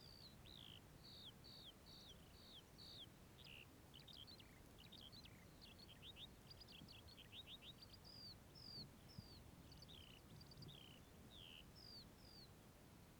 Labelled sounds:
Eurasian Skylark (Alauda arvensis)
- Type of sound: song